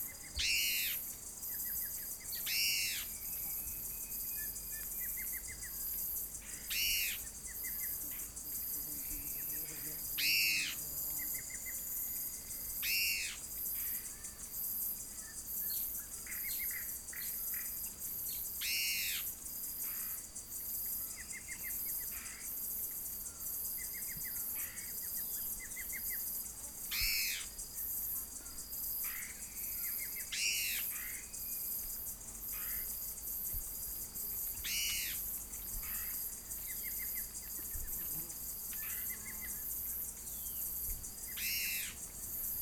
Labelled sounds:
Tufted Antshrike (Mackenziaena severa)
- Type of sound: alarm call
- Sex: female
- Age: adult
- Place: Reserva Natural Tapyta, Distrito San Juan Nepomuceno, Departamento Caazapá, Paraguay
- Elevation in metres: 180
- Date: 2014-03-06 09:45
- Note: Female bird song (sexual dimorphism). Recorded in humid forest (Atlantic Forest), height 1 m, between shrubs in the understory , in a open área in the forest